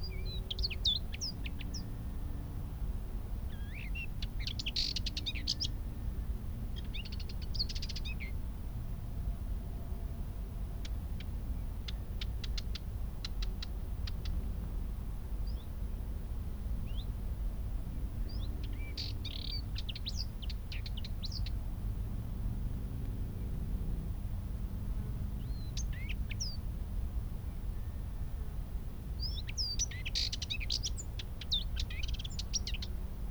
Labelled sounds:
Subalpine Warbler (Sylvia cantillans)